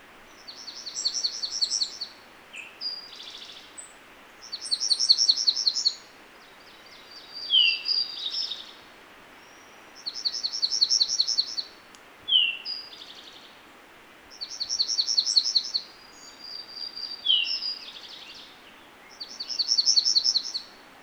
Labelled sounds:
Dark-eyed Junco (Junco hyemalis)
- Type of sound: song
- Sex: male
- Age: adult
- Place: Cherry Lane, Alleghany County, North Carolina, United States
- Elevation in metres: 900
- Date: 2023-04-30 13:00
- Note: aggressive behavior near nest